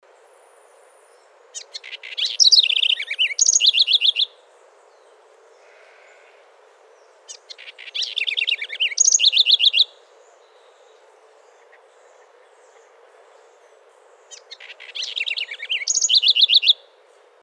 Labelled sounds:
House Wren (Troglodytes aedon)
- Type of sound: song
- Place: Londrina State University (near Londrina), Londrina, Parana, Brazil
- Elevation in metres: 600
- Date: 2014-08-11 07:00